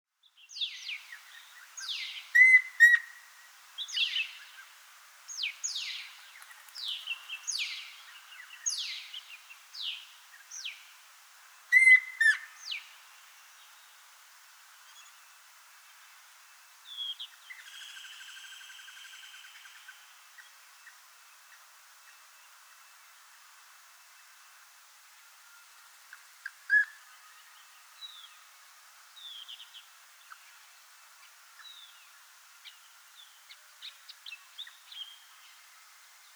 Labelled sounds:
Grey-headed Woodpecker (Picus canus)
- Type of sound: call
- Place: Heilongtan Park, Lijiang, Yunnan, China
- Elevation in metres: 2400
- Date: 2021-07-10 11:30